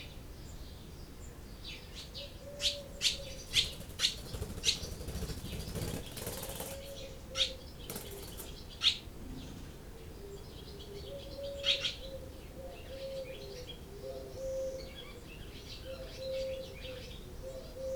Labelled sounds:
Barn Swallow (Hirundo rustica)
- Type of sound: call
- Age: juvenile
- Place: Ryedale District (near Helperthorpe), North Yorkshire, England, United Kingdom
- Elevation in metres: 80
- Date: 2014-06-26 05:33
- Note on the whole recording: Swallow call soundscape ... not filtered ... LS 11 integral mics ... recently fledged birds returning from 'circuits' of the locale ..?